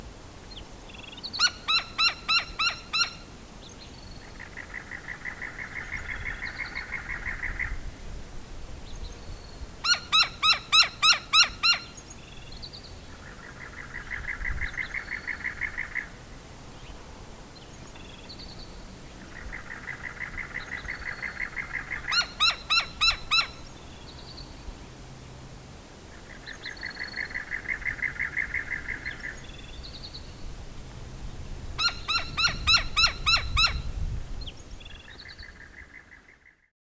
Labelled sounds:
Gila Woodpecker (Melanerpes uropygialis)
- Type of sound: song
- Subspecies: uropygialis
- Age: adult
- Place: Ironwood Forest NM southeast of Waterman Mtns, Pima County, Arizona, United States
- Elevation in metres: 750
- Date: 2024-02-23 09:34
- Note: Calling from the top of a tall saguaro